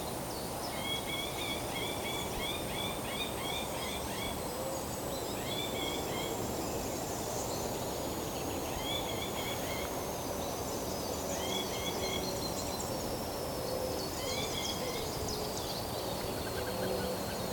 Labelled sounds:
Little Grebe (Tachybaptus ruficollis)
- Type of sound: alarm call, song
- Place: Soto de las juntas (near Rivas-Vaciamadrid), Madrid, Community of Madrid, Spain
- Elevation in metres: 550
- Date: 2022-02-20 10:00
- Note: Strange call of an unseen bird hidden in the reeds of a wetland